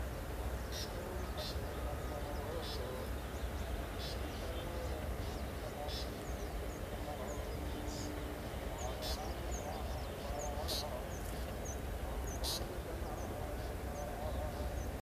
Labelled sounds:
Bay-backed Shrike (Lanius vittatus)
- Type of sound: alarm call, call
- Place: Pisegaon, Durg, Chhattisgarh, India
- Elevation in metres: 280
- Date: 2016-11-24 07:00